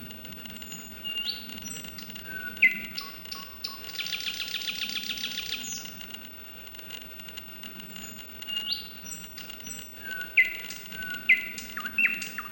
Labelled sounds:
Thrush Nightingale (Luscinia luscinia)
- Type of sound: song